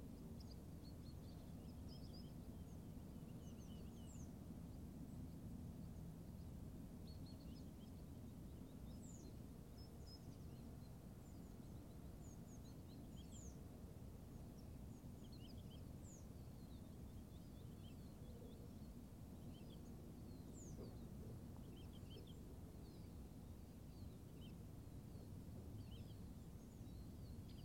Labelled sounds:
Red-throated Pipit (Anthus cervinus)
- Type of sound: flight call
- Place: Leersumse Veld, Netherlands
- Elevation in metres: 20
- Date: 2023-09-26 9:29